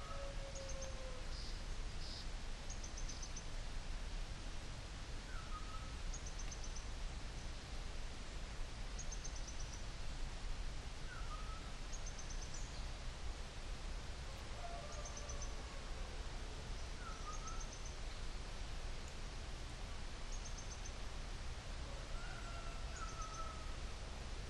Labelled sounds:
Streak-breasted Scimitar Babbler (Pomatorhinus ruficollis)
- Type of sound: song